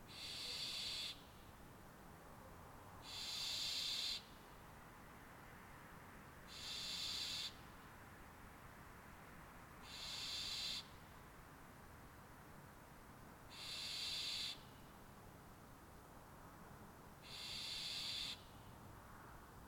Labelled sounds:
Western Barn Owl (Tyto alba)